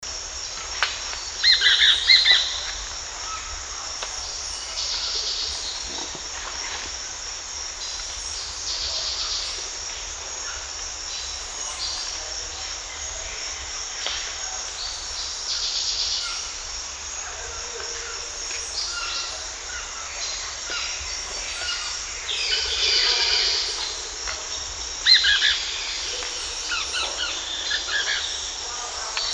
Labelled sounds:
Dusky-chested Flycatcher (Myiozetetes luteiventris)
- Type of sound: song
- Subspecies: septentrionalis
- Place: Fredberg logging road, Sipaliwini, Suriname
- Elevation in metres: 90
- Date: 2019-07-28 09:37